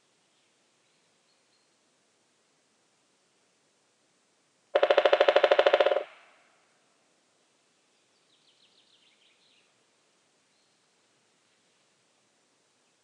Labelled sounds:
Eurasian Three-toed Woodpecker (Picoides tridactylus)
- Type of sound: drumming